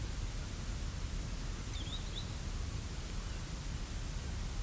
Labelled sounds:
Green Sandpiper (Tringa ochropus)
- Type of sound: call, flight call, nocturnal flight call
- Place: Filey, North Yorkshire, England, United Kingdom
- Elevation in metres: 50
- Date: 2023-08-16 03:30